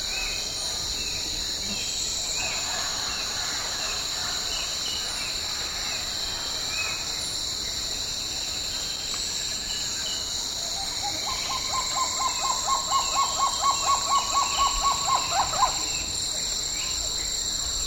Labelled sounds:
Black-tailed Trogon (Trogon melanurus)